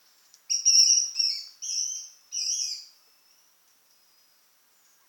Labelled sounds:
Water Rail (Rallus aquaticus)
- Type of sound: alarm call, call
- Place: Armorique Natural Regional Park (near Ouessant), Finistère, Bretagne, France
- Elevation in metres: 30
- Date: 2021-11-11 08:00